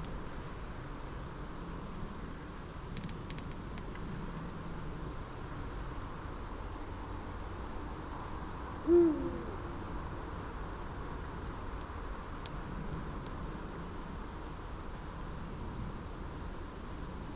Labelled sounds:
Eurasian Eagle-Owl (Bubo bubo)
- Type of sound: song